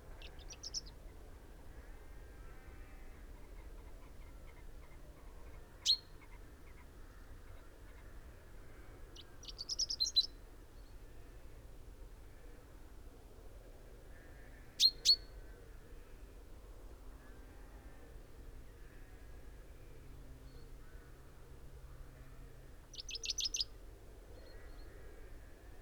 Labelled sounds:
Common Chaffinch (Fringilla coelebs)